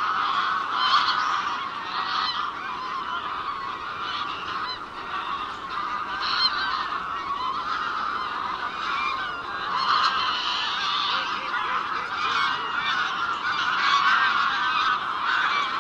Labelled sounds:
Greylag Goose (Anser anser)
- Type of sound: call